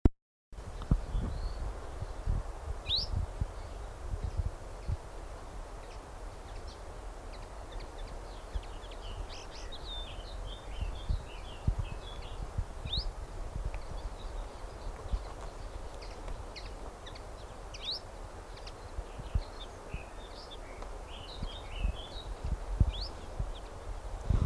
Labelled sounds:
Common Rosefinch (Carpodacus erythrinus)
- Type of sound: call
- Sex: male
- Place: Spurn Point, East Riding of Yorkshire, England, United Kingdom
- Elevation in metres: 10
- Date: 2021-05-28 11:00